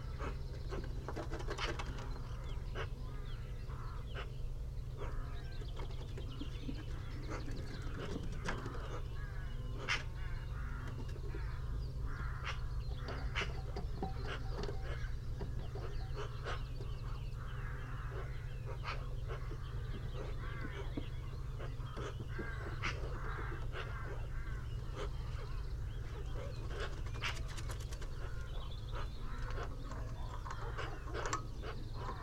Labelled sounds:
Eurasian Magpie (Pica pica)
- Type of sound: call